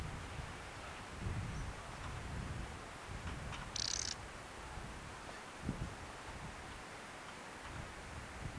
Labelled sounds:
Mistle Thrush (Turdus viscivorus)
- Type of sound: call
- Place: Schlappinerjoch, Gargellen, Bez. Bludenz, Vorarlberg, Austria
- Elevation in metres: 2200
- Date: 2021-09-26 07:00